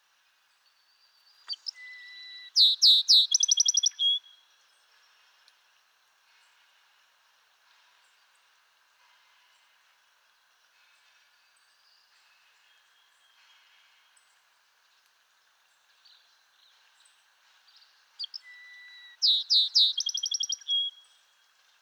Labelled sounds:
Song Sparrow (Melospiza melodia)
- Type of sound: song
- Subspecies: mexicana
- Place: Parque Estatal Sierra Morelos, Toluca de Lerdo, Toluca, Estado de México, Mexico
- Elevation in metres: 2700
- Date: 2022-07-12 09:07